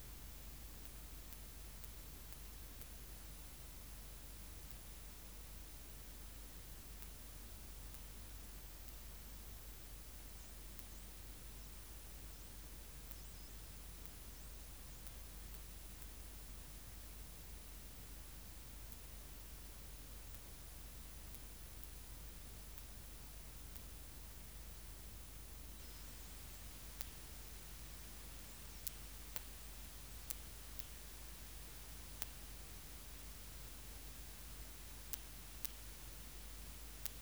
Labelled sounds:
Poecilimon pergamicus
- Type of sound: calling song
- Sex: male
- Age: adult
- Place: Lesbos/Mytilini, Moria (aqueduct), Greece
- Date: 1993-07-07
- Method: studio recording
- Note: Filename: pope9309_125.wav; light: position-detection lamp; tape no.: R93-1